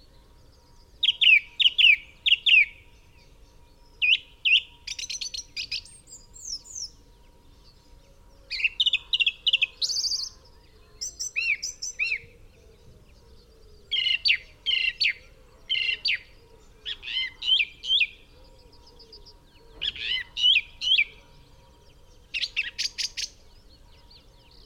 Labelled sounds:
Song Thrush (Turdus philomelos)
- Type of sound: song